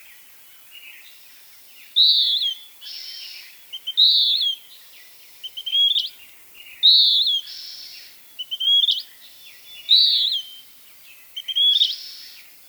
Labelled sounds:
Western Wood Pewee (Contopus sordidulus)
- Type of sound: dawn song